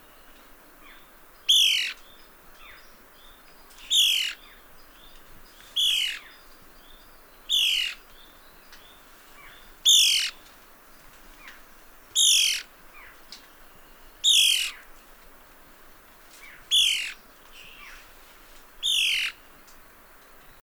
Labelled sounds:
Northern Chestnut-tailed Antbird (Sciaphylax castanea)
- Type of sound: call
- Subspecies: castanea
- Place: Tepui Trail, Cabañas Yankuam, Zamora-Chinchipe, Ecuador
- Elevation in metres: 1250
- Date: 2011-08-12 07:15
- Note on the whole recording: natural vocalization; calls from a pair of birds agitated for some unknown reason. I believe the louder calls in this cut are from the male bird, but can't confirm that